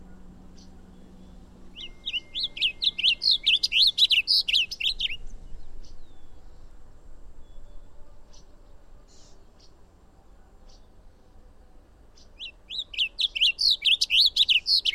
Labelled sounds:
Blue Grosbeak (Passerina caerulea)
- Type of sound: song
- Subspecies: eurhyncha
- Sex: male
- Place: Cañada Morelos, Puebla, Mexico
- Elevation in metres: 2500
- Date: 2015-08-02 10:00